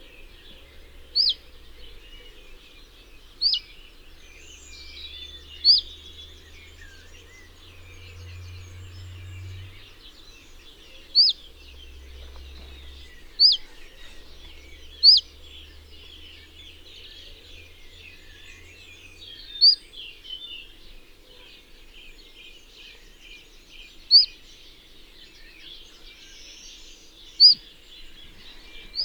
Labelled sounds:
Common Chiffchaff (Phylloscopus collybita)
- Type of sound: call, song
- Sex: male
- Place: Porth Hellick, Isles of Scilly, England, United Kingdom
- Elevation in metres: 5
- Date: 2017-05-27 19:45
- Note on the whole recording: Sweeoo call type H1 (see Caluta 6:1). Male of a breeding pair; female also had sweeoo call, but not recorded. Recording unedited except for cropping, normalizing to -3 dB and some base reduction to remove traffic noise. Same individual as XC372426